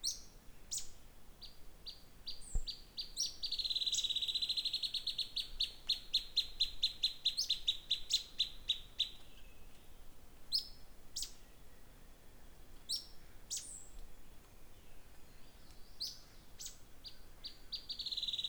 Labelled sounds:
Lesser Woodcreeper (Xiphorhynchus fuscus)